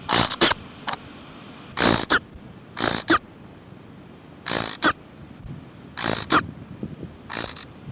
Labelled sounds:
Gurney's Sugarbird (Promerops gurneyi)
- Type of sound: alarm call
- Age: juvenile
- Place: Paardeplaats, Lydenburg, Mpumalanga, South Africa
- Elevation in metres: 1900
- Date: 1989-12-20 07:00
- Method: field recording, in the hand